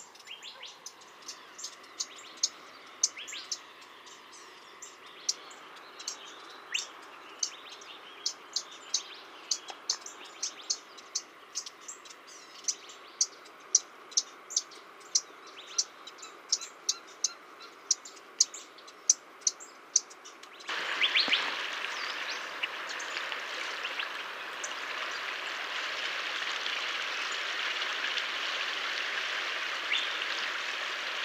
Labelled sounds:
Curve-billed Thrasher (Toxostoma curvirostre)
- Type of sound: call